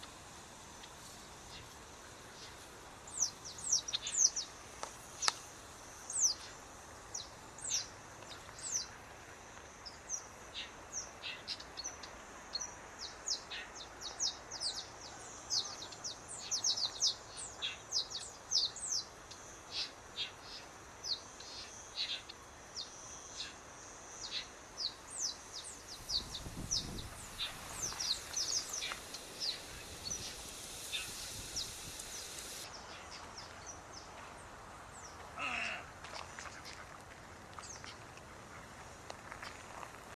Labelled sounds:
Black-headed Weaver (Ploceus melanocephalus)
- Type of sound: call